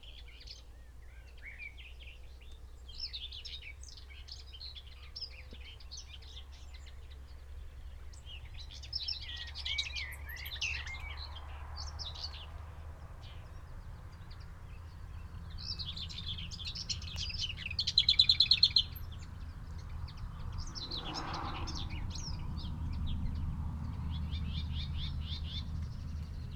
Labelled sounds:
Lesser Whitethroat (Curruca curruca)
- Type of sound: song